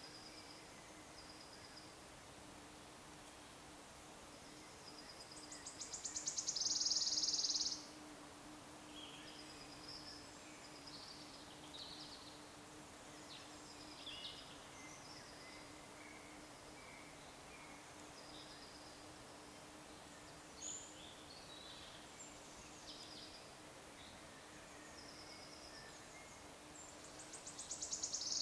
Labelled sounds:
Wood Warbler (Phylloscopus sibilatrix)
- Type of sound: song